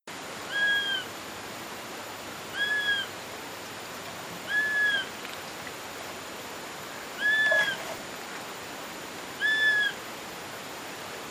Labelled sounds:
Swainson's Flycatcher (Myiarchus swainsoni)
- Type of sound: call, song
- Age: adult
- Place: Santa Rita do Novo Destino, Goiás, Chácara Jayrson, Brazil
- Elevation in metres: 500
- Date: 2020-07-24 8:00